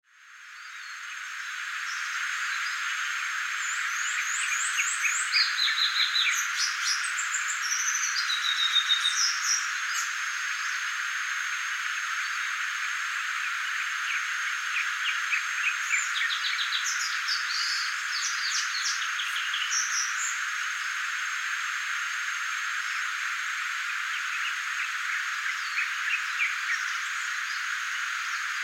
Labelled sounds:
Thick-billed Seedeater (Crithagra burtoni)
- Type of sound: song
- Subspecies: tanganjicae
- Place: Kabolet River, Kapcherop Forest, Cherengani Mountains, Kenya
- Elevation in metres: 2000
- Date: 2017-12-08 17:00